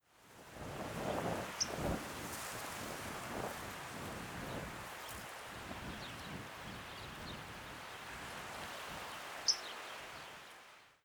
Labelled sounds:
Corn Bunting (Emberiza calandra)
- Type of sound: alarm call
- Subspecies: calandra
- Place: Bou Omrane, El Guetar, Gafsa, Tunisia
- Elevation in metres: 600
- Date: 2015-05-16 12:30